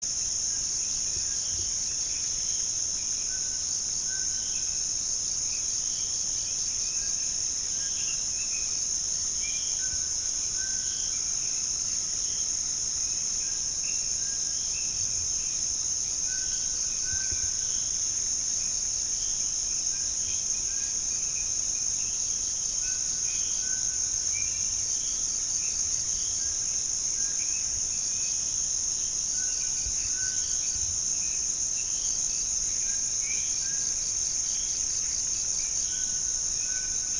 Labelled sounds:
Mountain Scops Owl (Otus spilocephalus)
- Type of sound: song
- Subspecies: hambroecki
- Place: Huben, Taiwan
- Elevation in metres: 120
- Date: 2011-05-09 20:49